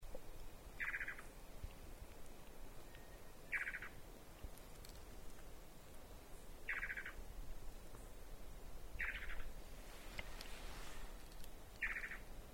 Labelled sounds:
Bicolored Antvireo (Dysithamnus occidentalis)
- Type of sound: call
- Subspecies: occidentalis
- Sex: male
- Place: Reserva Natural Mesenia - Paramillo, Colombia
- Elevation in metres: 2400
- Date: 2013-07-13 11:00